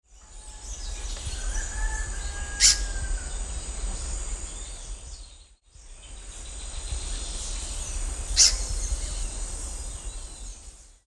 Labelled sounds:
Band-backed Wren (Campylorhynchus zonatus)
- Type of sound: call
- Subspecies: brevirostris
- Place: Esmeraldas: Playa de Oro, village and vicinity, Río Santiago, Ecuador
- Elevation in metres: 60
- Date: 1997-02-18